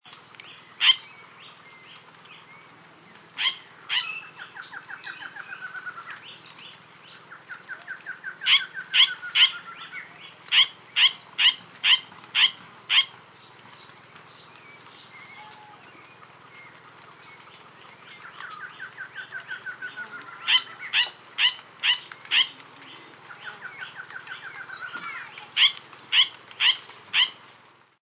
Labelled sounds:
Sulphur-bellied Tyrant-Manakin (Neopelma sulphureiventer)
- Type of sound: call
- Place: Reserva Extrativista Alto Juruá. Foz do Tejo, Brazil
- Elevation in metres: 220
- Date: 1999-09-27 13:20
- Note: In bushes in settlement